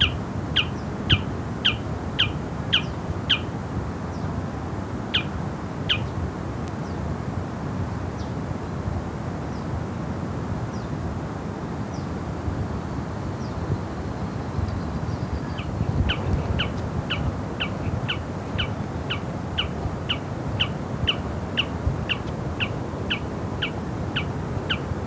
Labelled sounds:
'Ampay' Tapaculo (Scytalopus sp)
- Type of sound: single-note song